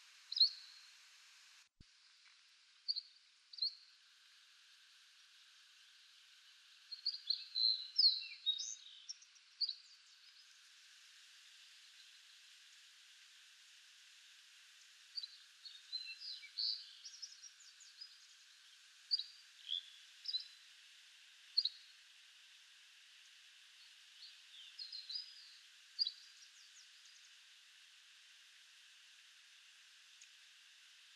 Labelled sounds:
American Dusky Flycatcher (Empidonax oberholseri)